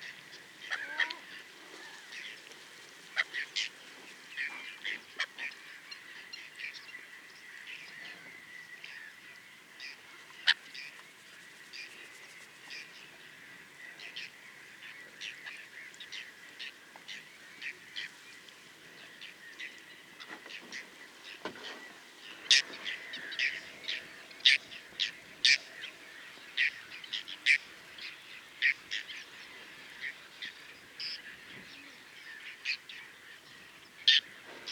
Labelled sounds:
Whiskered Tern (Chlidonias hybrida)